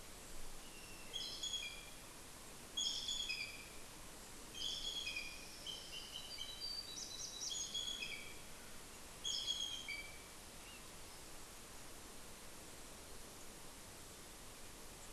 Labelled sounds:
Bald Eagle (Haliaeetus leucocephalus)
- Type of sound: call
- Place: Alder Island, Haida Gwaii, British Columbia, Canada
- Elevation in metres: 30
- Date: 2013-06-30 06:30
- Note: No modifications of recording made with SM2